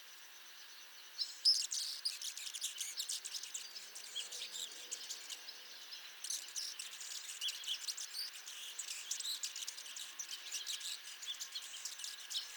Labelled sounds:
Sparkling-tailed Woodstar (Tilmatura dupontii)
- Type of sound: subsong
- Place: Miguel Hidalgo (near Ciudad de México), Ciudad de México, Mexico
- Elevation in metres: 2300
- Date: 2023-06-15 09:28